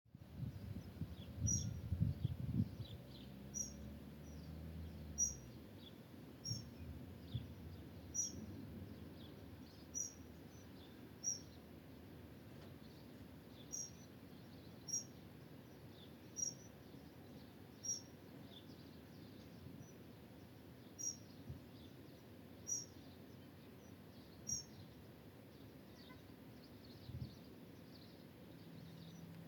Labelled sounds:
Dunnock (Prunella modularis)
- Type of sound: call
- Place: San Giovanni in Fiore, Provincia di Cosenza, Calabria, Italy
- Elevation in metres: 1000
- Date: 2022-03-09 12:19